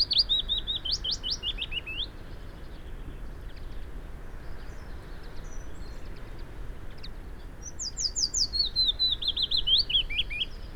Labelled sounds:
Willow Warbler (Phylloscopus trochilus)
- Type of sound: song